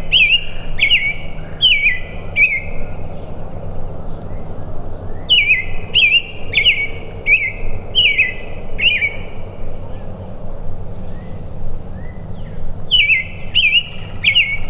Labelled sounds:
American Robin (Turdus migratorius)
- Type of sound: song